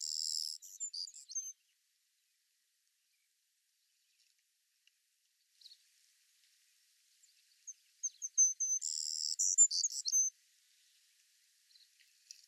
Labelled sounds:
Savannah Sparrow (Passerculus sandwichensis)
- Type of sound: song